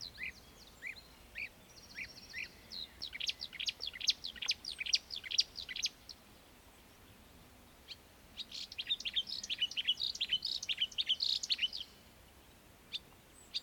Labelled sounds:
Marsh Warbler (Acrocephalus palustris)
- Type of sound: song